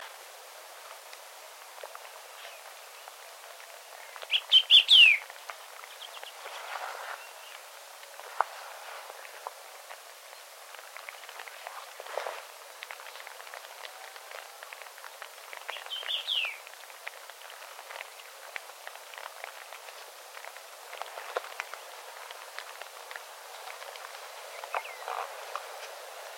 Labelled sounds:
Brown-cheeked Laughingthrush (Trochalopteron henrici)
- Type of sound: song
- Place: Xinjiang; not far from Lhasa, China
- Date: 2005-06-24
- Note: Previously published on AVoCet as AV5146. Certainty: 100%. ID determined by: not specifically indicated; recordist normally sees birds recorded and indicates if any question; very similar to XC 23933. GPS: Google Earth. Habitat: very scrubby, steep hillside